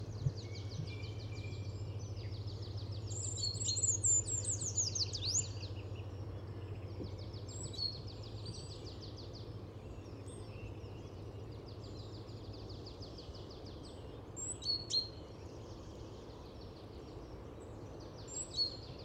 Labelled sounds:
Eurasian Treecreeper (Certhia familiaris)
- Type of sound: song
- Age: adult
- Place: Great Britain (near Santon Downham), Suffolk, England, United Kingdom
- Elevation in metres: 10
- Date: 2020-03-03 08:09